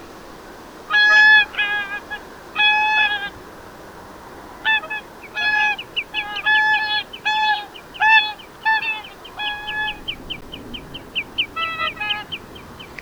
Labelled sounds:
Whooper Swan (Cygnus cygnus)
- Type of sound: song
- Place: Ledskär, Tierp Municipality, Uppsala län, Sweden
- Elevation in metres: 0
- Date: 2023-05-18 10:45